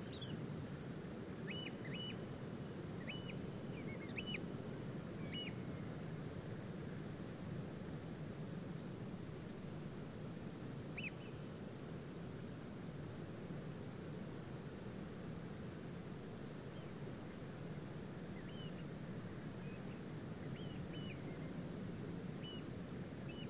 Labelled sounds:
Redwing (Turdus iliacus)
- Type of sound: nocturnal flight call